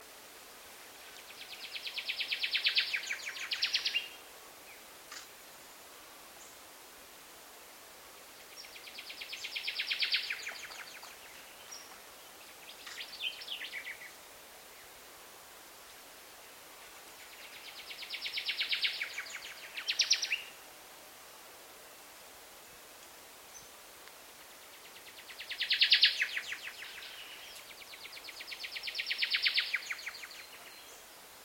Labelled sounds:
Yellow-throated Whistler (Pachycephala macrorhyncha)
- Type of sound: Song
- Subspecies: calliope
- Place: Otan, Semau Island, Indonesia
- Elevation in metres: 50
- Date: 2012-08-12 07:00